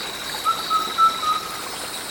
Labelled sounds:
Indian Cuckoo (Cuculus micropterus)
- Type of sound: song
- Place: Poring Hot Springs, Sabah, Malaysia
- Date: 2019-02-28 05:11
- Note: Entire sound recording ruined by a barking dog and this was the only clean bout I managed to salvage. Different individual from the other recording uploaded by me from the same site, 22 minutes apart